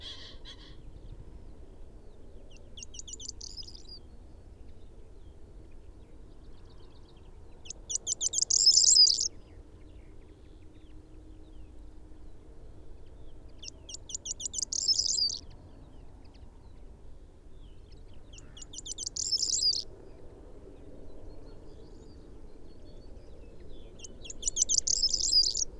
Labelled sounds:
Corn Bunting (Emberiza calandra)
- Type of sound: song
- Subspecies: calandra
- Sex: male
- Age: adult
- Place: Ryedale District (near West Lutton), North Yorkshire, England, United Kingdom
- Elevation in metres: 90
- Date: 2022-04-11 08:02